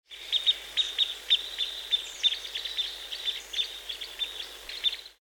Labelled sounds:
Parrot Crossbill (Loxia pytyopsittacus)
- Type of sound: flight call
- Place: Nyköping Municipality, Södermanlands län, Sweden
- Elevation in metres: 90
- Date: 2020-01-19 09:22